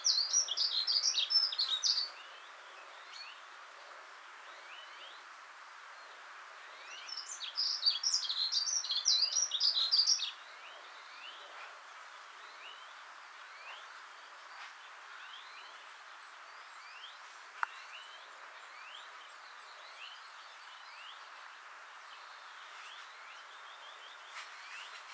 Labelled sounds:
Dunnock (Prunella modularis)
- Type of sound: song